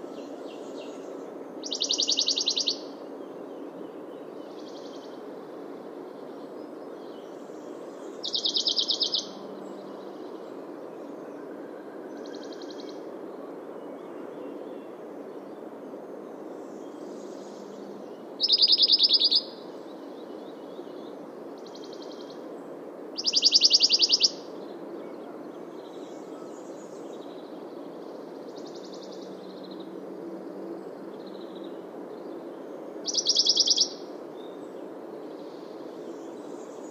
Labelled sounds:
Western Bonelli's Warbler (Phylloscopus bonelli)
- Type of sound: song